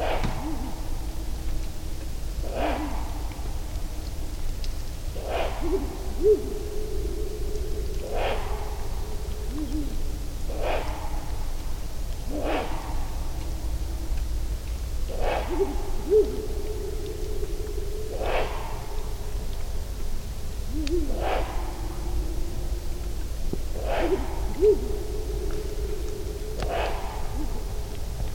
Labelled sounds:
Ural Owl (Strix uralensis)
- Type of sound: song